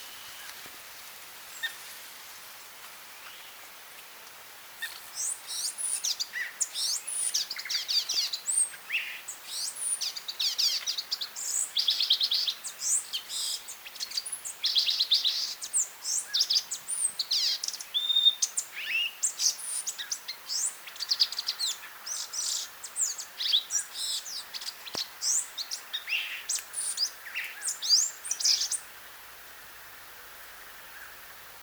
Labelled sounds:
Violaceous Euphonia (Euphonia violacea)
- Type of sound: song